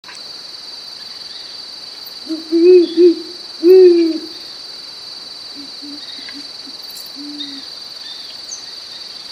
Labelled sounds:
Great Horned Owl (Bubo virginianus)
- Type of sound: song
- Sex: female, male
- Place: Leopoldo de Bulhões - Goiás, Brazil
- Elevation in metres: 1000
- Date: 2018-06-26 17:10